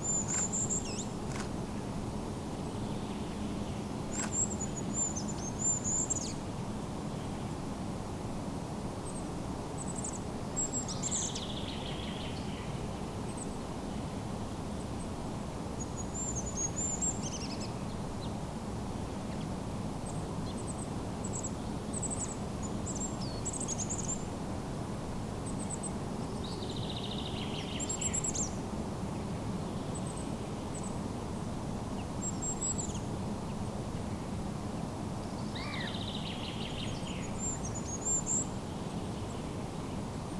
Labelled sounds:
Goldcrest (Regulus regulus)